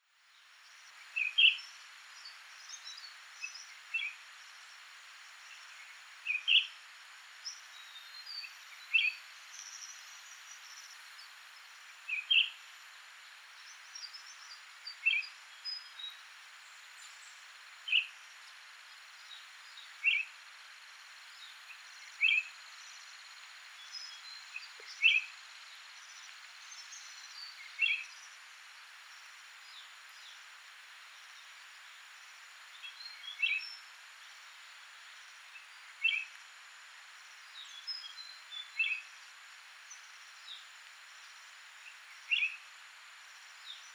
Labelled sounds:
Blue-winged Leafbird (Chloropsis moluccensis)
- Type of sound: call
- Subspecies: kinneari
- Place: Nam Kat Yorla Pa (resort area), Oudomxay, Laos
- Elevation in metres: 750
- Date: 2020-06-13 07:30
- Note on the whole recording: One of at least two birds sitting and feeding high up in canopy